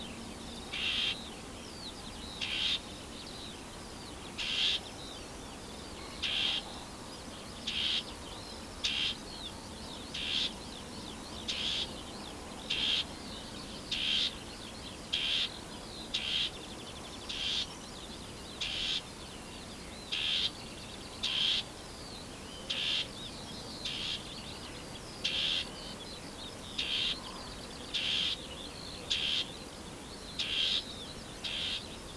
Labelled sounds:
Common Whitethroat (Curruca communis)
- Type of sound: alarm call